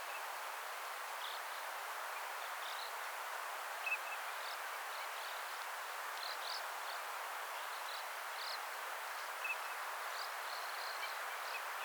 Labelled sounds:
Chilean Swallow (Tachycineta leucopyga)
- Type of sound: call